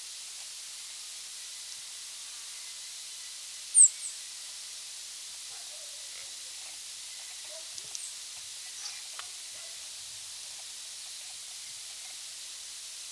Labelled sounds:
Rock Bunting (Emberiza cia)
- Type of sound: alarm call